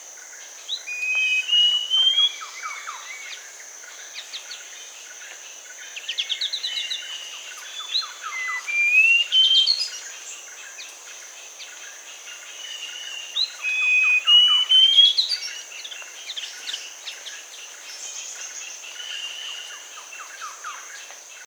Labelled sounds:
Scaly-crowned Babbler (Malacopteron cinereum)